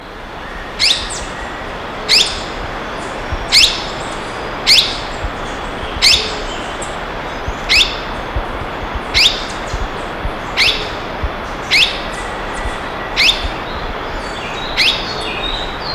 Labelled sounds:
Saffron-headed Parrot (Pyrilia pyrilia)
- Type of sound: call
- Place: San Isidro area, Barinas, Venezuela
- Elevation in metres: 1400
- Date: 1995-02-28 10:00
- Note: ID certainty 80%. (Archiv. tape 16 side A track 2 seq. A)